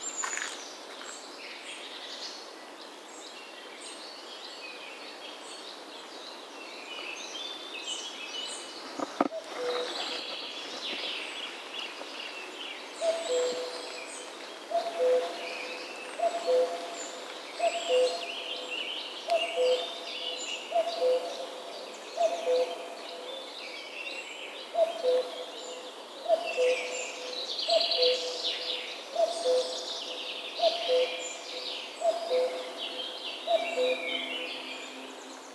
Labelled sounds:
Common Cuckoo (Cuculus canorus)
- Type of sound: song